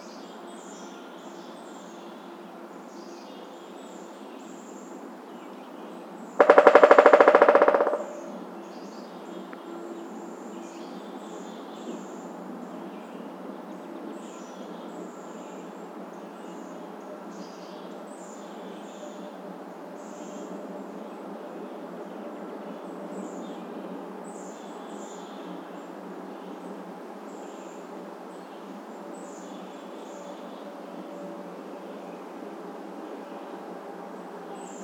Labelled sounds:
Pileated Woodpecker (Dryocopus pileatus)
- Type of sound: drumming